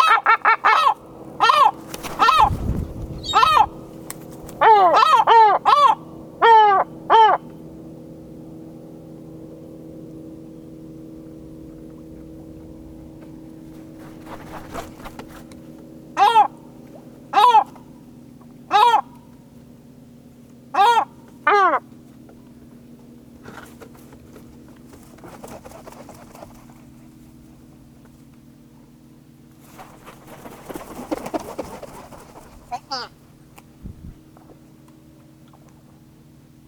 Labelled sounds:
Caspian Gull (Larus cachinnans)